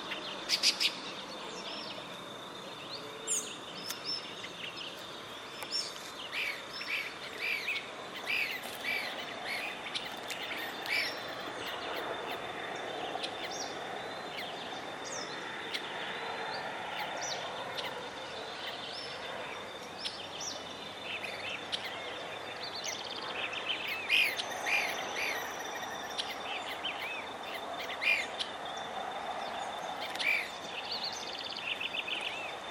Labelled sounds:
Swainson's Flycatcher (Myiarchus swainsoni)
- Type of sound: song